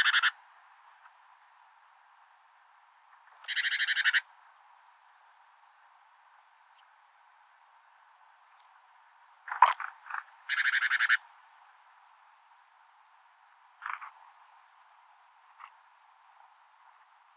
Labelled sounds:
Great Tit (Parus major)
- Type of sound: call